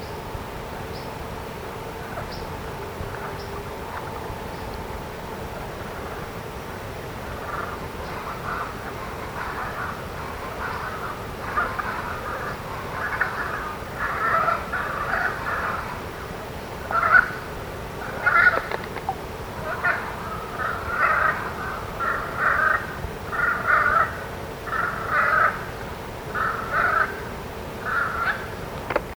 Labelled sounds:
Hyacinth Macaw (Anodorhynchus hyacinthinus)
- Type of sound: call